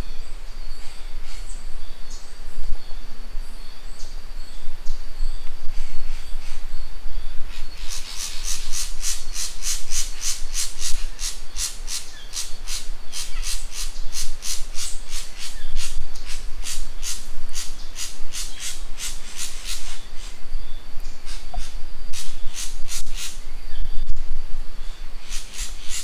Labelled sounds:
Red-throated Ant Tanager (Habia fuscicauda)
- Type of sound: call